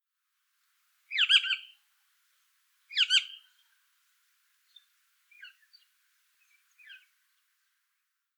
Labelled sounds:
Eurasian Golden Oriole (Oriolus oriolus)
- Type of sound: call
- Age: juvenile
- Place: Lurcy-Lévis, Allier, Auvergne-Rhône-Alpes, France
- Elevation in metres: 260
- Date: 2017-07-30 10:57